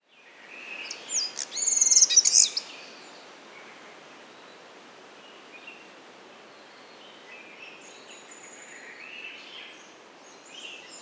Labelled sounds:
Reunion Stonechat (Saxicola tectes)
- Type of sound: song
- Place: Forêt de Mare Longue, Saint-Philippe, Reunion Island, France
- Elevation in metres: 200
- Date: 2017-09-27 16:40